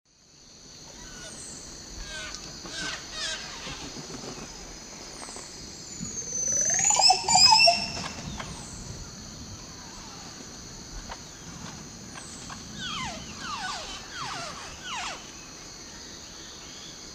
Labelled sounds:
Green Oropendola (Psarocolius viridis)
- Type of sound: call, song, calls, songs
- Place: Orellana: 'Maxus' road km 20, Ecuador
- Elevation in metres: 250